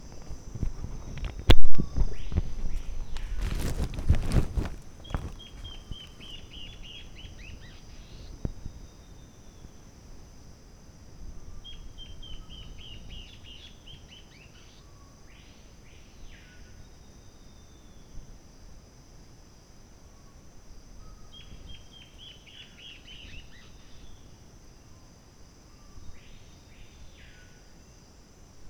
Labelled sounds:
Peruvian Warbling Antbird (Hypocnemis peruviana)
- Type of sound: song
- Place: Peru
- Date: 2009-07-18
- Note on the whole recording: track T2165